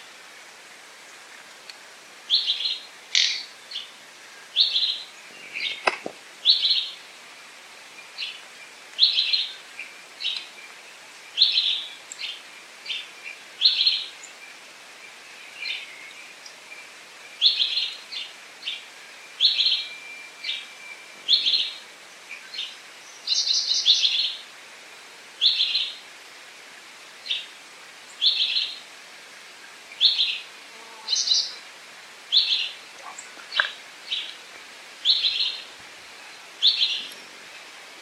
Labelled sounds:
Sooty-headed Tyrannulet (Phyllomyias griseiceps)
- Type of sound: song